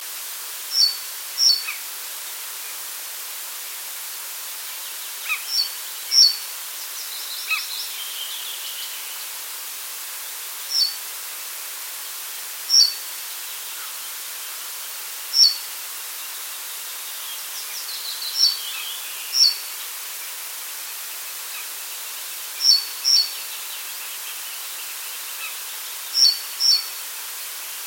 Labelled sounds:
Common Reed Bunting (Emberiza schoeniclus)
- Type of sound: aberrant, song
- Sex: male
- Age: adult
- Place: Straumsbukta SNI, Norway
- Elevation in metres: 10
- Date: 2019-06-05 12:00
- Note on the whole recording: Two-stroke song